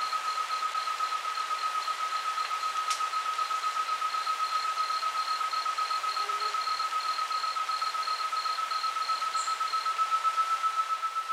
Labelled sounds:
Barred Antthrush (Chamaeza mollissima)
- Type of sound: song